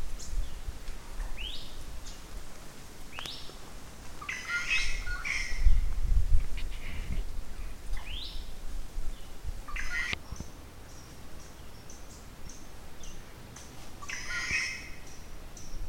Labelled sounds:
Grey Treepie (Dendrocitta formosae)
- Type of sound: call